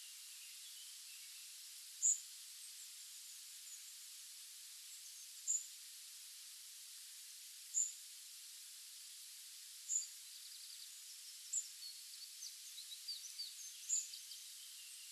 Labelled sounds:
Eurasian Wren (Troglodytes troglodytes)
- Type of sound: begging call